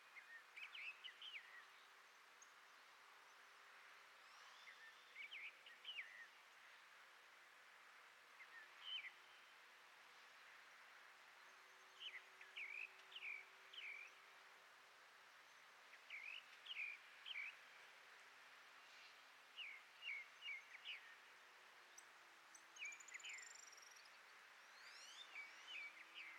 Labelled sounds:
Tropical Mockingbird (Mimus gilvus)
- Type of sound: song